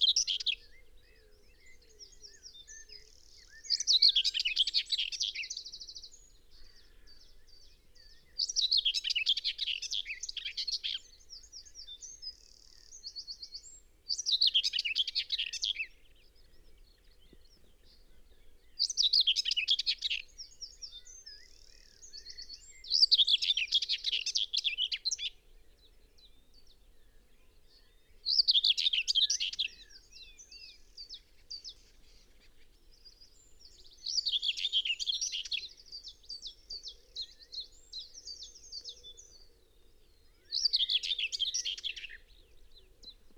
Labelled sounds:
Common Whitethroat (Curruca communis)
- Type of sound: song